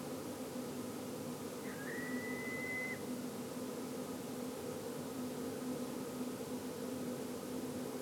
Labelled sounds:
Western Barn Owl (Tyto alba)
- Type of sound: call
- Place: Voorschoten, Voorschoten, Zuid-Holland, Netherlands
- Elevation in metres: 0
- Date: 2020-11-11 01:00